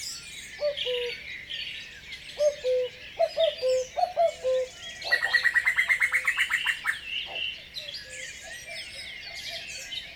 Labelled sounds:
Common Cuckoo (Cuculus canorus)
- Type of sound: call, song
- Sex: female, male
- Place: Bavaria (near Starnberg), Oberbayern, Bayern, Germany
- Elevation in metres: 600
- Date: 2015-05-28 04:00